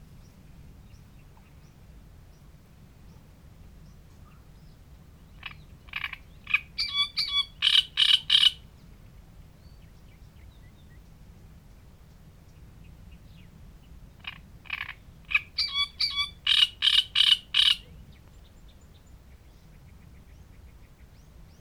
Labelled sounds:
Great Reed Warbler (Acrocephalus arundinaceus)
- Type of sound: song